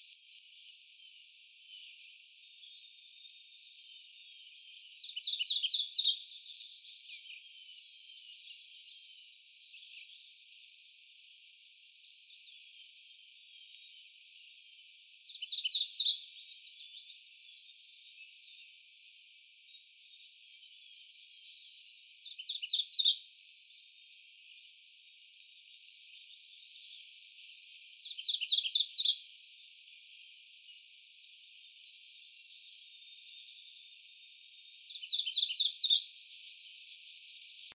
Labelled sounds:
Cape May Warbler (Setophaga tigrina)
- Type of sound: song